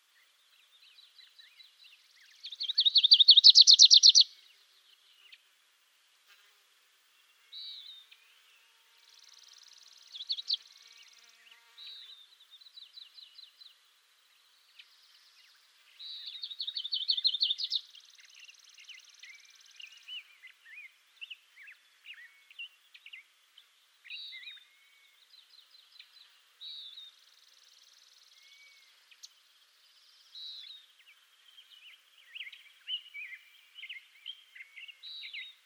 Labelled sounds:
Grace's Warbler (Setophaga graciae)
- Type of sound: song